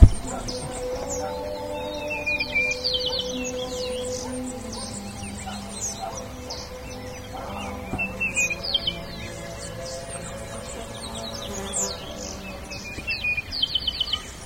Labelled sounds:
Black-and-white Seedeater (Sporophila luctuosa)
- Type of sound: song